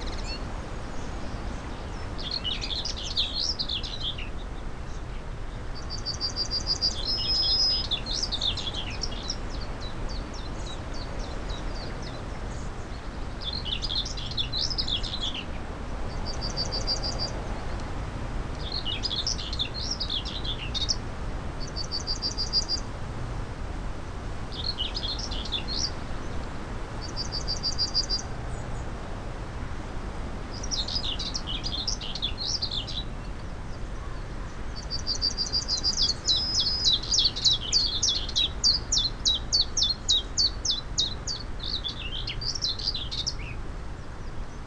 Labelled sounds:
Common Chiffchaff (Phylloscopus collybita)